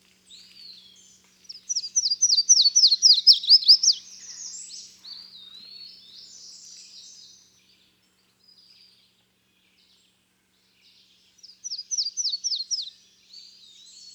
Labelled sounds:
Yellow-throated Warbler (Setophaga dominica)
- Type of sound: song
- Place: Wyalusing State Park, Wisconsin, United States
- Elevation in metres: 320
- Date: 2010-06-07 08:30